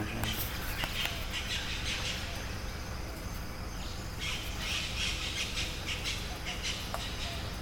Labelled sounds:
White-fronted Amazon (Amazona albifrons)
- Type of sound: call
- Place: Tarcoles River mouth, Costa Rica
- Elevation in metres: 2
- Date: 2020-03-04 09:00